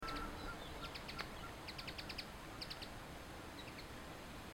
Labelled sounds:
Common Linnet (Linaria cannabina)
- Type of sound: flight call
- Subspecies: cannabina
- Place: Walthamstow Reservoirs, London, United Kingdom
- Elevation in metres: 10
- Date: 2018-03-16 14:00